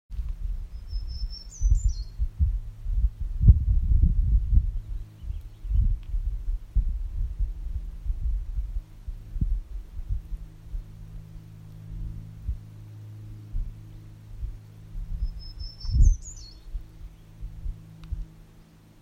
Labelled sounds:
Townsend's Warbler (Setophaga townsendi)
- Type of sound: song
- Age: adult
- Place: Peshastin, Chelan County, Washington, United States
- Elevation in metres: 1100
- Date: 2021-05-16 12:27
- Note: Recorded with Voice Record Pro on iPhone7, normalized to -3dB and converted to mp3. Beginning and end trimmed to remove noises by the recordist but otherwise no modifications. Bird was singing from the top of an evergreen tree